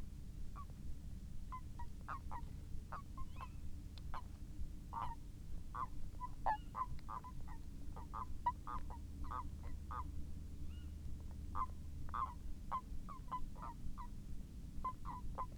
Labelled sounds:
Common Toad (Bufo bufo)
- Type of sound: advertisement call